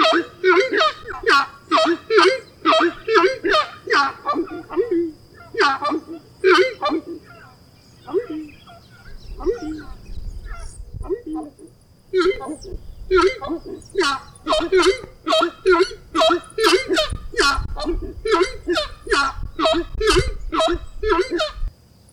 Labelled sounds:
Horned Screamer (Anhima cornuta)
- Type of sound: song